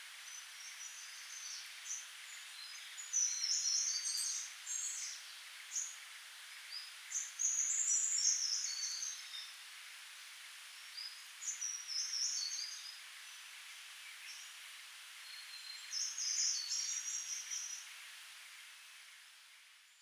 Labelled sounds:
White-bellied Erpornis (Erpornis zantholeuca)
- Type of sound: call